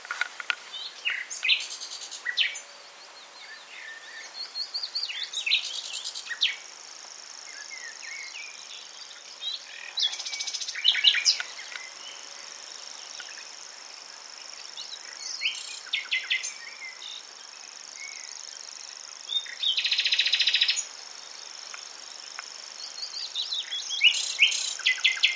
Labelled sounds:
Common Nightingale (Luscinia megarhynchos)
- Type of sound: song